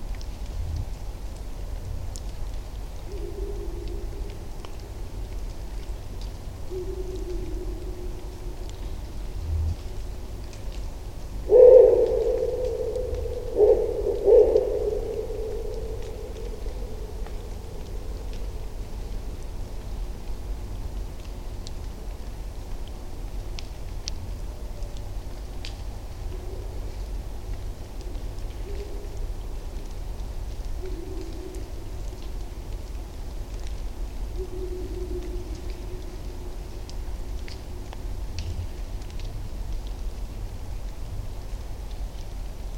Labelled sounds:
Ural Owl (Strix uralensis)
- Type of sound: song